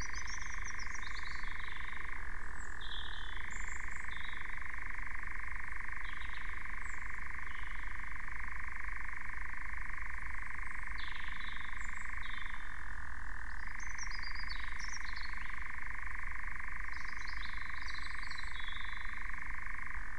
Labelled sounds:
European Nightjar (Caprimulgus europaeus)